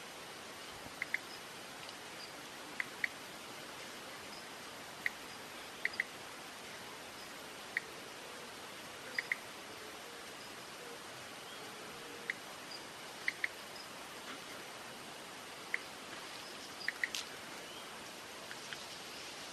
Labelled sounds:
Elegant Crescentchest (Melanopareia elegans)
- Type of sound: call
- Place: Reserva Natural La Ceiba (Zapotillo - Loja) Cabeza de Toro, Ecuador
- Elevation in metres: 460
- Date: 2015-07-17 07:00